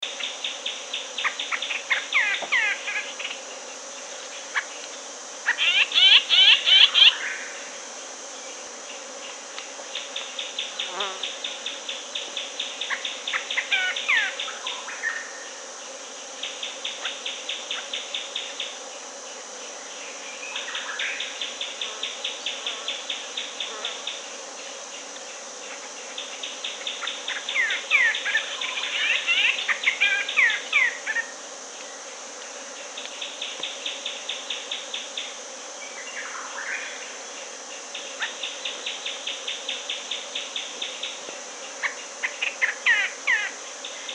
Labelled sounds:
Grey-olive Greenbul (Phyllastrephus cerviniventris)
- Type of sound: song
- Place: Mokwazi Forest, nr Chibaka, Nkhata Bay, Northern Region, Malawi
- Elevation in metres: 600
- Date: 2015-12-03 07:01
- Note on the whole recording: Originally identified as Terrestrial Brownbul and I am not totally convinced about the identication as Grey-olive Greenbul